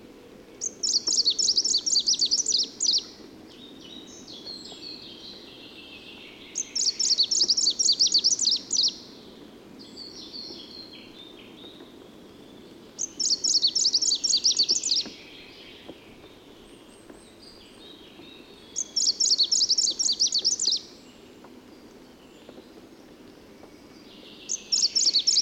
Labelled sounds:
Greenish Warbler (Phylloscopus trochiloides)
- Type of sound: song